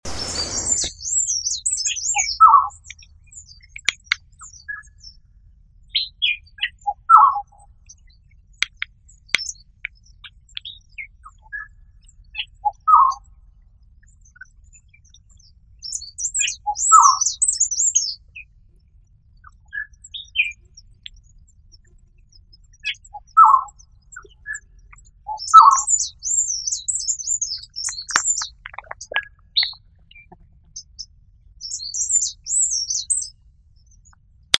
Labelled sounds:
Black-hooded Oriole (Oriolus xanthornus)
- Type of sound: call, song
- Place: Netravali WLs Goa, India
- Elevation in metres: 50
- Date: 2017-02-26 10:00